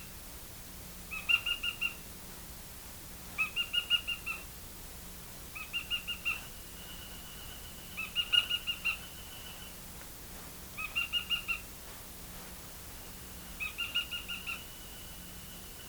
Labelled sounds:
Narino Tapaculo (Scytalopus vicinior)
- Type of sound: call